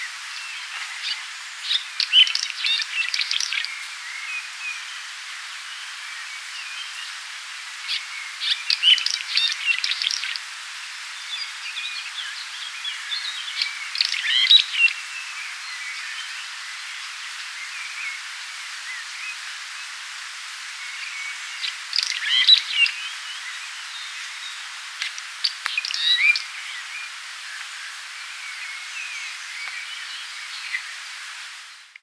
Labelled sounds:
Red-rumped Swallow (Cecropis daurica)
- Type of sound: song